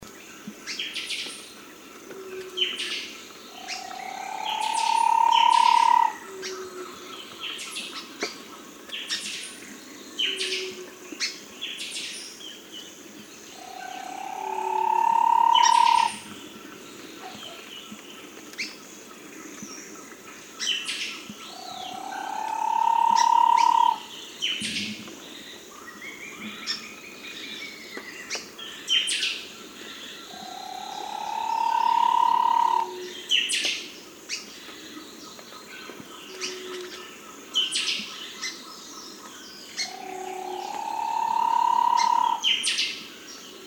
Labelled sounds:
White-breasted Tapaculo (Eleoscytalopus indigoticus)
- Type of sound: song
- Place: Intervales State Park. Carmo road, Brazil
- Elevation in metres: 900
- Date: 2003-10-08 07:27